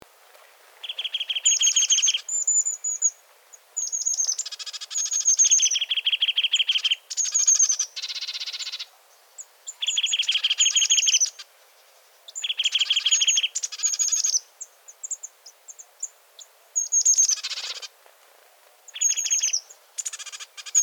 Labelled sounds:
Bridled Titmouse (Baeolophus wollweberi)
- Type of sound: call, song
- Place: Animas Creek, Sierra Co., New Mexico, United States
- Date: 2008-02-24 10:40
- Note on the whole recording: calls and songs from a group of 5-6 birds going crazy